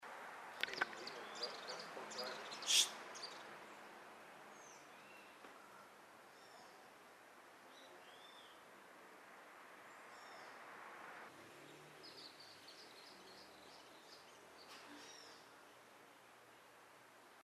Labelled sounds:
Short-tailed Swift (Chaetura brachyura)
- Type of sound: call
- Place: Paramaribo, Paramaribo District, Suriname
- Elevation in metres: 10
- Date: 2017-11-16 13:19